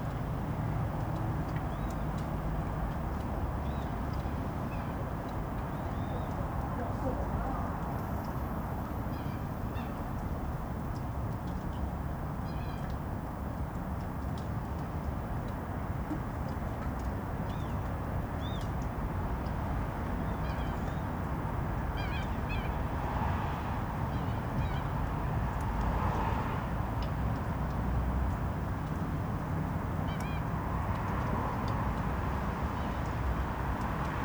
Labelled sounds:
Eurasian Coot (Fulica atra)
- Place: Beechwood (near Newport), Newport, Wales, United Kingdom
- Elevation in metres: 50
- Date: 2022-11-04
- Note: No Modification to the sound, I believe it was most likely recorded just before midnight